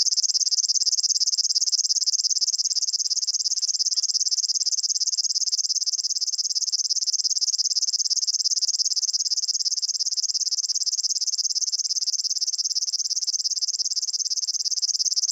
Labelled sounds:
River Warbler (Locustella fluviatilis)
- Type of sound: song